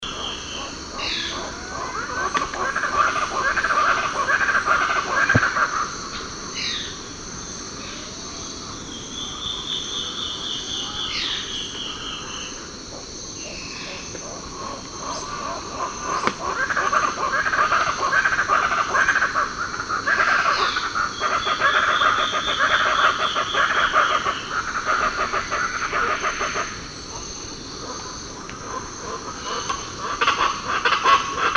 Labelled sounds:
Speckled Chachalaca (Ortalis guttata)
- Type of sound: song
- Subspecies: guttata
- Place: Napo: 1 km S Puerto Napo, Ecuador
- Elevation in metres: 443
- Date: 1991-12-15 6:50